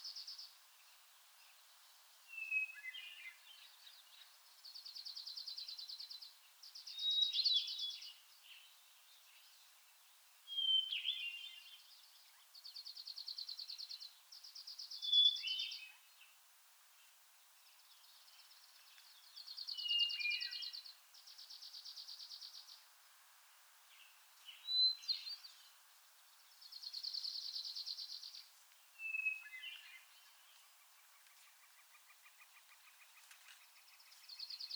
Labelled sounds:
Hermit Thrush (Catharus guttatus)
- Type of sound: song